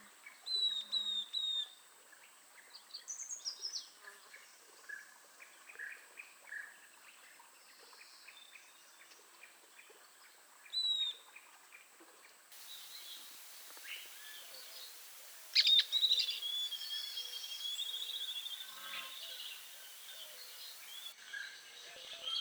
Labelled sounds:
Northern Beardless Tyrannulet (Camptostoma imberbe)
- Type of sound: call